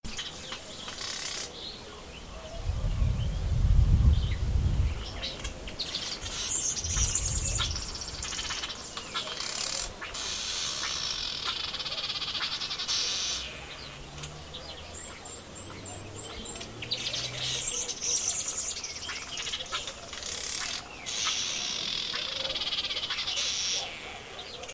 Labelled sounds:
Southern Masked Weaver (Ploceus velatus)
- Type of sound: call
- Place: Grahamstown, Western District, Eastern Cape, South Africa
- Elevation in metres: 320
- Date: 2015-03-02 12:00
- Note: Bird seen calling from a tree where it was nesting